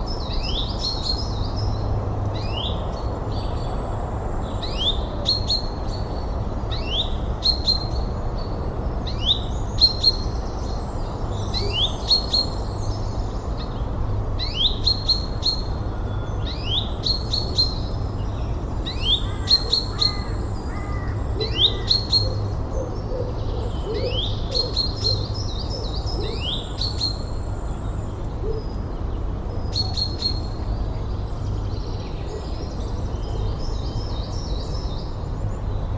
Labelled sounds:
Common Chaffinch (Fringilla coelebs)
- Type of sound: call